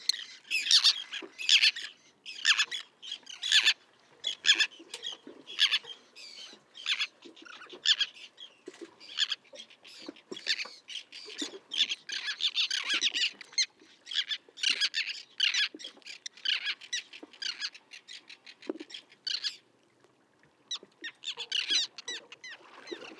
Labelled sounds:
Roseate Tern (Sterna dougallii)
- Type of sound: flight call
- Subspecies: bangsi
- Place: Near Crooked Island, northeastern waters, Hong Kong, China
- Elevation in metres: 0
- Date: 2021-08-24 07:30
- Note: Mixed flock of Black-naped, Roseate and Bridled Terns around lightbuoy near harbour mouth. Normalised, 12dB HP filter at 700Hz